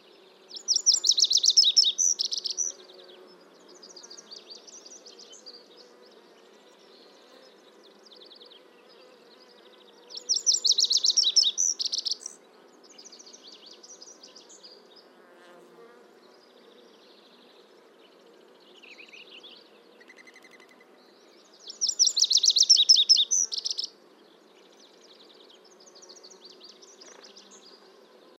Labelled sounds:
Lazuli Bunting (Passerina amoena)
- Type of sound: song